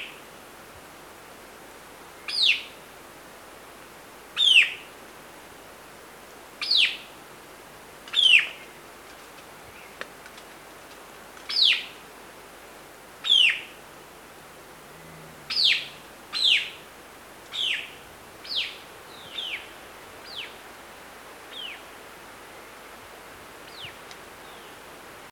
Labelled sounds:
White-capped Tanager (Sericossypha albocristata)
- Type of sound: call